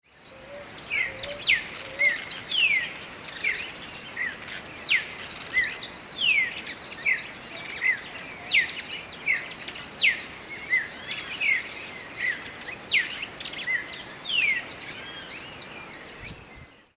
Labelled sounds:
Streaked Saltator (Saltator striatipectus)
- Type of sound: song
- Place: Corredor Ecológico La Dulcera // Sector La Bombonera, Pereira, Risaralda, Colombia
- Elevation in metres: 1400
- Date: 2019-01-29 08:00